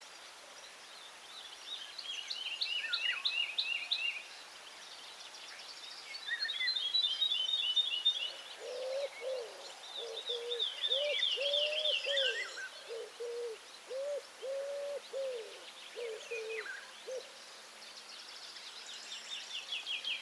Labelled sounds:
Woodlark (Lullula arborea)
- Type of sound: song
- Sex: male
- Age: adult
- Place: Valle del Guadiato (near Villaviciosa de Córdoba), Córdoba, Andalucía, Spain
- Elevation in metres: 320
- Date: 2022-05-27
- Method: in the hand
- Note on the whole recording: Grabación realizada en un pequeño bosquete de encinas y pinos rodeado de praderitas y con un cortijo derrumbado en las cercanías